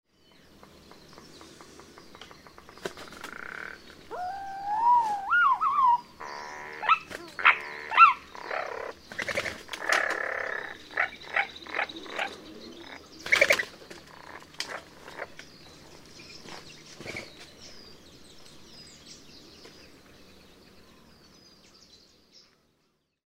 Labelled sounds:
Bruce's Green Pigeon (Treron waalia)
- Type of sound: call
- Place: Wadi Darbat, Dhofar, Oman
- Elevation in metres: 280
- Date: 2014-01-04 08:00
- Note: Individual feeding in upper strata of fig trees in riverine forest. Moving about from time to time an calling in between . Recording Equipment: Telinga Pro 7 Stereo Dat Mic, Sounddevices 702